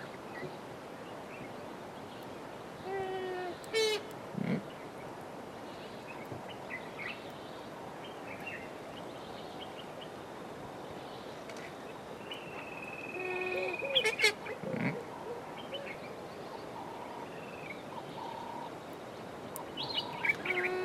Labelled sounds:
African Swamphen (Porphyrio madagascariensis)
- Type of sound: call